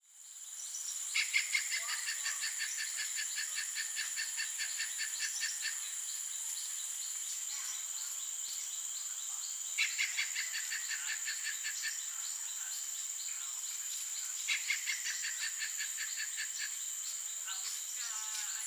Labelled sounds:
Stork-billed Kingfisher (Pelargopsis capensis)
- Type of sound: call
- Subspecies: malaccensis
- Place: Bukit Timah Nature Reserve, Singapore
- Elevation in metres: 50
- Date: 2022-03-05 15:00